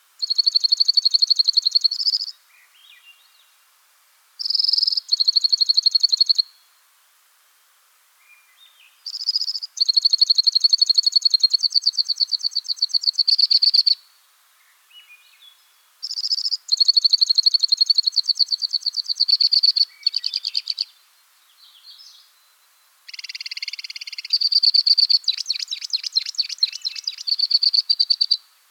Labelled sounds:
Two-barred Crossbill (Loxia leucoptera)